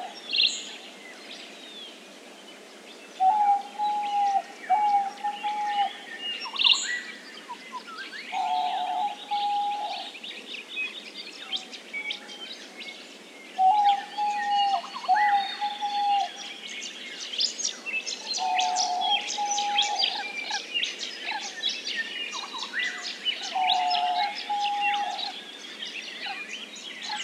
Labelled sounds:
Diamond Dove (Geopelia cuneata)
- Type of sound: song